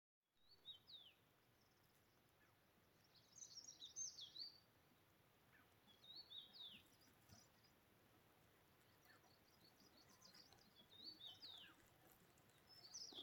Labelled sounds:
Common Rosefinch (Carpodacus erythrinus)
- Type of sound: song
- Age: adult
- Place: Yushu, Qinghai, China
- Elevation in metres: 4200
- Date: 2023-06-25 08:45